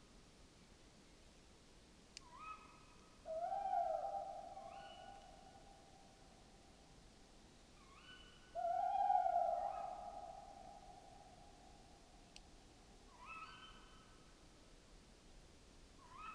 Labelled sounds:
Tawny Owl (Strix aluco)
- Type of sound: song